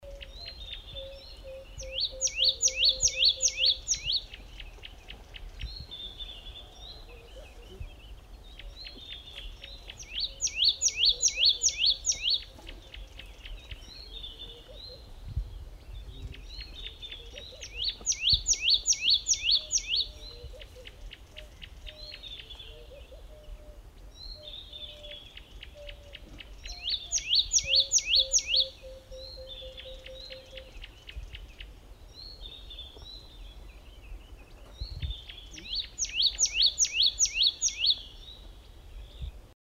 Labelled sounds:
Golden-breasted Bunting (Emberiza flaviventris)
- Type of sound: song
- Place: Mangueiras, Angola
- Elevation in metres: 700
- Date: 2020-02-27 06:30